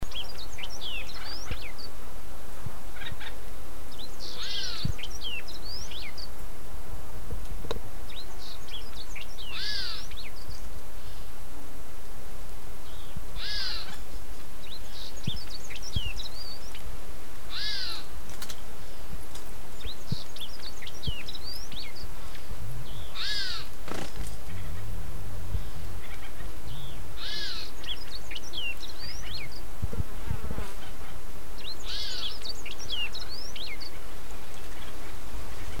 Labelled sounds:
Baird's Junco (Junco bairdi)
- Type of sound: call
- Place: Sierra Los Pinos above San Antonio de la Sierra, Baja Sur, Mexico
- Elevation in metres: 1600
- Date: 2007-03-20 11:10
- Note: GPS 23° 36.210’ 109° 55.556’